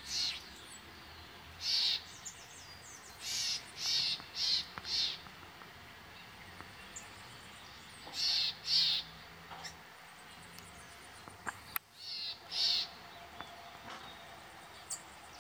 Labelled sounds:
House Wren (Troglodytes aedon)
- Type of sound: call